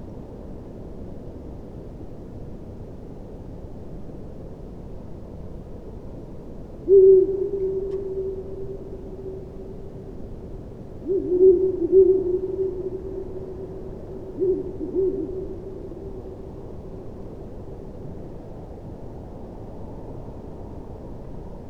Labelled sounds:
Ural Owl (Strix uralensis)
- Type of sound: song